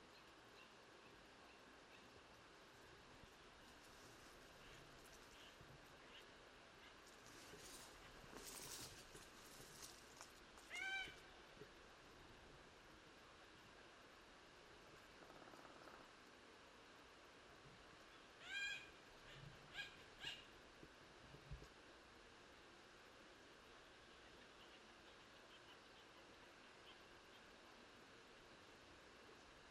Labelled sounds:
Acorn Woodpecker (Melanerpes formicivorus)